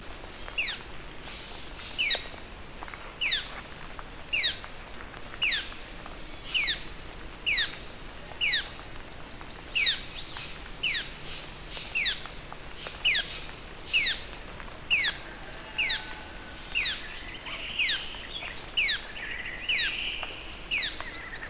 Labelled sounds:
White-whiskered Spinetail (Synallaxis candei)
- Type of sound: call
- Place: Guadeloupe area, Lara, Venezuela
- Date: 2000-07-22 09:00
- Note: ID certainty 100%. (Archiv. tape 111 side A track 35 seq. A)